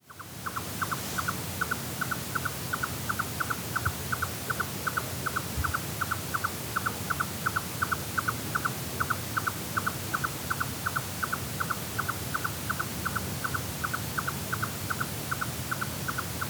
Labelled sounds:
Red-necked Nightjar (Caprimulgus ruficollis)
- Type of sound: song
- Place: Castro Marim, Castro Marim, Faro, Portugal
- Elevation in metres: 30
- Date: 2020-05-12 04:53
- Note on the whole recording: Recorder: Huawei P8 Lite 2017 Editing: Audacity (High-pass filter 250Hz/6dB, sound normalized to -3dB)